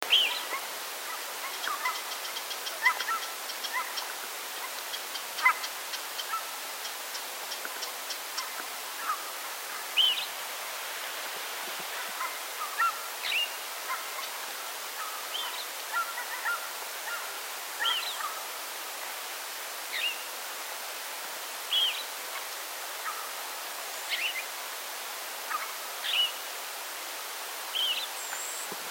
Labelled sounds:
Purple Finch (Haemorhous purpureus)
- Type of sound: song
- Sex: female
- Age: adult
- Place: William Finley NWR, Cabell Marsh Overlook, Benton County, Oregon, United States
- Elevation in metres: 90
- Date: 2019-02-17 13:32